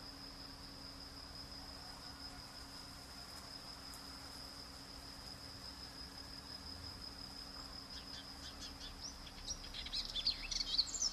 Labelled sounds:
Melodious Warbler (Hippolais polyglotta)
- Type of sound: song